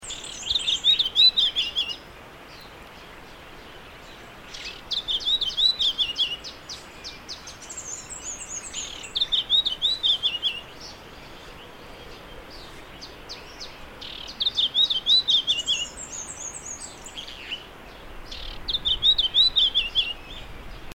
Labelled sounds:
Northern Crombec (Sylvietta brachyura)
- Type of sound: song
- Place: Dakar, Guediawaye, Dakar, Senegal
- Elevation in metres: 10
- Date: 2005-01-11 08:00